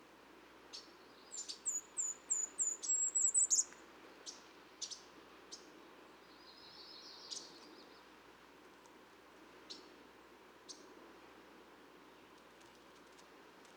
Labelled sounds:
Golden-crowned Kinglet (Regulus satrapa)
- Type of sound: song
- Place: John Prince Research Forest, Canada
- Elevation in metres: 750
- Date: 2022-05-18 06:30